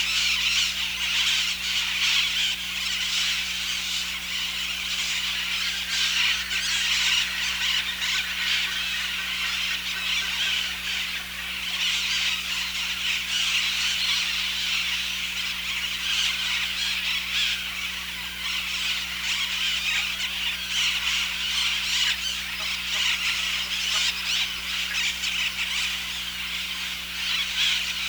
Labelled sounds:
Blue-crowned Parakeet (Thectocercus acuticaudatus)
- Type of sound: flight call